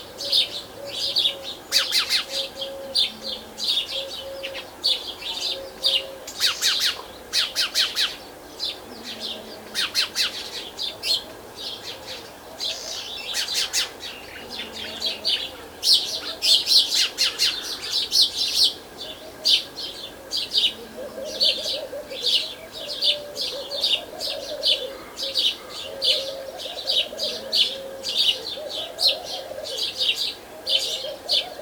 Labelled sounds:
House Sparrow (Passer domesticus)
- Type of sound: call